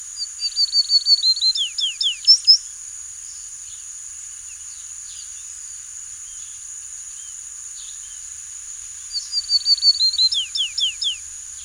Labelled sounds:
Morelet's Seedeater (Sporophila morelleti)
- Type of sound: song
- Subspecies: morelleti
- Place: Chacalal, Solidaridad, Quintana Roo, Mexico
- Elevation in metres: 0
- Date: 2018-07-30 07:30